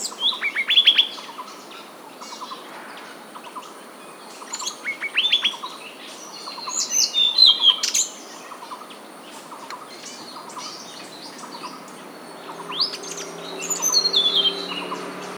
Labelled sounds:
Hainan Blue Flycatcher (Cyornis hainanus)
- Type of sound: song